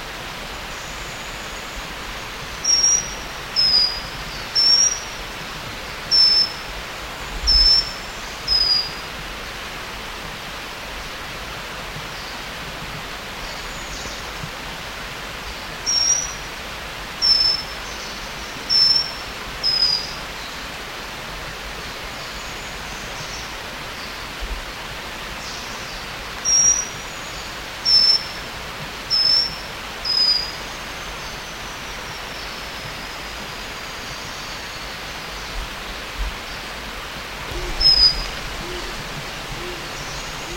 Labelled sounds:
Pygmy Cupwing (Pnoepyga pusilla)
- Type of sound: song